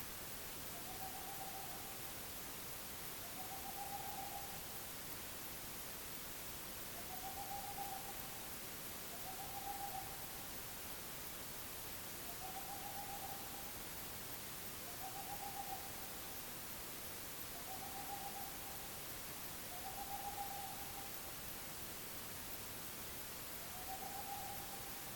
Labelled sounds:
Boreal Owl (Aegolius funereus)